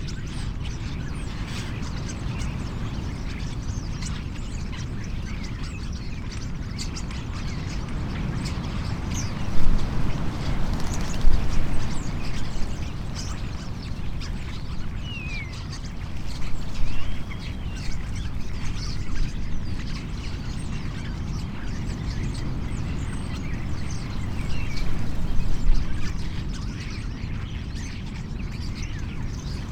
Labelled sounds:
Common Starling (Sturnus vulgaris)